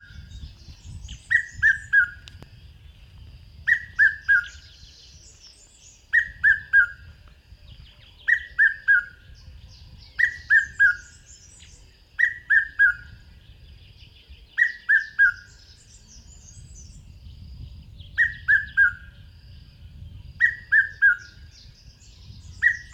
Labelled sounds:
Red-chested Cuckoo (Cuculus solitarius)
- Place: Umfolozi park, Umdindini camp, KwaZulu-Natal, South Africa
- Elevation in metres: 300
- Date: 2020-11-27 07:00
- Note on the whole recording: Some wind noise